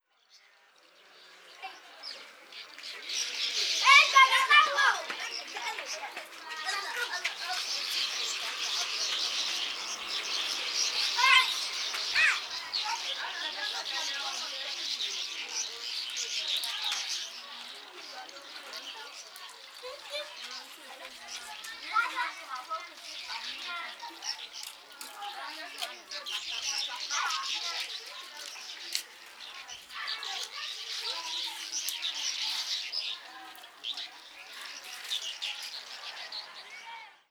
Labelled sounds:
Preuss's Cliff Swallow (Petrochelidon preussi)
- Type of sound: alarm call, call, flight call
- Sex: female, male
- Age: adult, juvenile
- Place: Ankaako, Twifo Hemang Lower Denkyira, Central Region, Ghana
- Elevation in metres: 150
- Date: 2023-08-12 08:00
- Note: Calls from large flock (c500) on wires and in flight over centre of village; lots of early morning village noise in background. High pass filter (1000Hz, 12db) applied